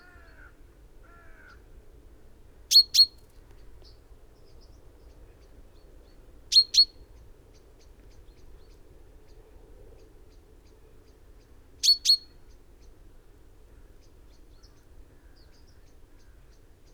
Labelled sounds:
Common Chaffinch (Fringilla coelebs)
- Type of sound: call
- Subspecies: coelebs
- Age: adult
- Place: Ryedale District (near Helperthorpe), North Yorkshire, England, United Kingdom
- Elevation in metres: 80
- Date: 2022-01-22 07:56